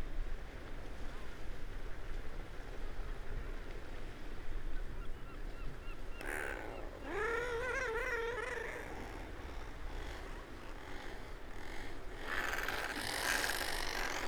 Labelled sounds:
Razorbill (Alca torda)
- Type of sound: call